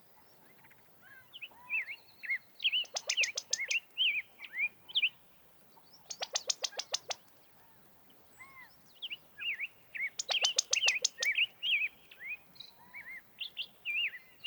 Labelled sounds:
California Quail (Callipepla californica)